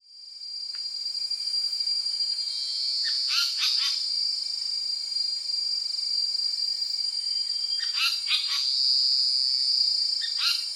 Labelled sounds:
Blyth's Paradise Flycatcher (Terpsiphone affinis)
- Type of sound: call, song
- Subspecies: affinis
- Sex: male
- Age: adult
- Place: Mersing (near Endau), Johor, Malaysia
- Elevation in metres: 10
- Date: 2019-08-31 09:00